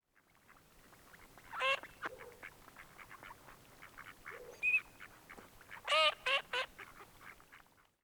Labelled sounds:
Eurasian Teal (Anas crecca)
- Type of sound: call
- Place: Gmina Krzywiń (near Krzywiń), Powiat kościański, Wielkopolskie, Poland
- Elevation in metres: 70
- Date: 2021-08-12 00:31